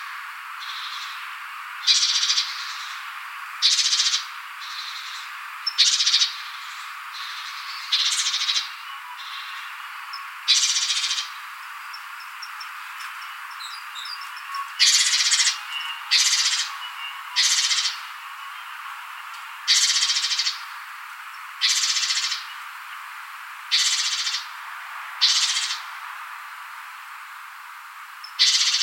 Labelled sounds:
Great Tit (Parus major)
- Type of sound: alarm call